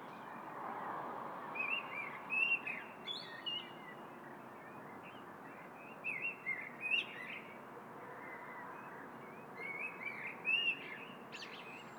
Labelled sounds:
Common Blackbird (Turdus merula)
- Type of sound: song